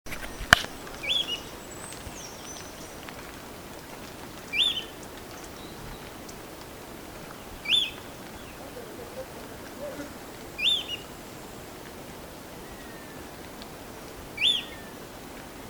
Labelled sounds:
Short-crested Flycatcher (Myiarchus ferox)
- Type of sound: song
- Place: Puerto Lopez, Meta, Colombia
- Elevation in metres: 170
- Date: 2013-03-05 07:00